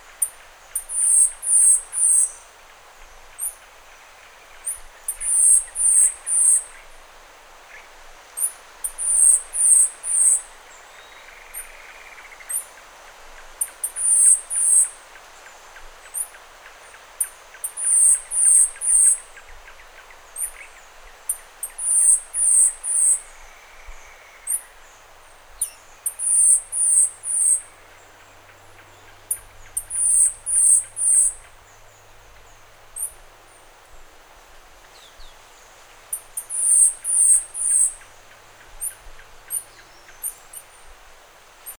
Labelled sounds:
Pectoral Sparrow (Arremon taciturnus)
- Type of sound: song